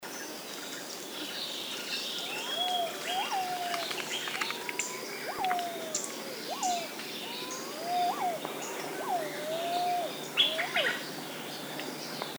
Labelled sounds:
Thick-billed Green Pigeon (Treron curvirostra)
- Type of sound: song
- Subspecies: nipalensis
- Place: Cát Tiên National Park, Tân Phú, Dong Nai, Vietnam
- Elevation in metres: 140
- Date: 2014-03-14 07:56